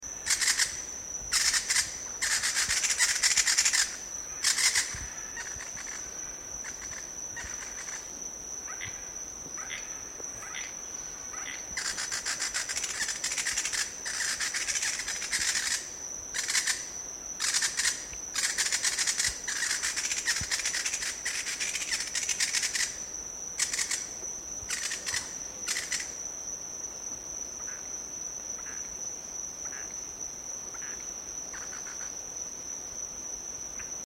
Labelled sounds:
White-headed Wren (Campylorhynchus albobrunneus)
- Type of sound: call
- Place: cloud forest at Pirre Camp, Cerro Pirre, Darien, Panama
- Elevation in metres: 1300
- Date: 2009-06-26 17:00